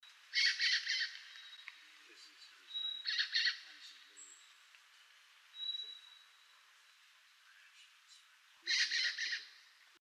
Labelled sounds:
Black-throated Jay (Cyanolyca pumilo)
- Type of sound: call
- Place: Campamento El Triunfo, Chiapas, Mexico
- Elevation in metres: 1900
- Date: 2015-03-23 10:40